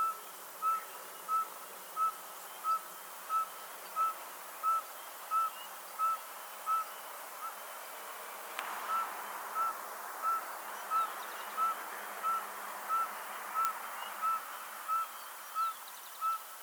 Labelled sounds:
Yungas Pygmy Owl (Glaucidium bolivianum)
- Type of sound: song